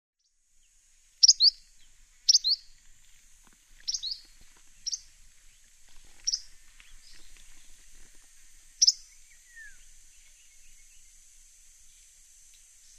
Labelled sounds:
Yellow-bellied Hyliota (Hyliota flavigaster)
- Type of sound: call
- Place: Mole National Park, Ghana
- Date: 2022-03-18 17:30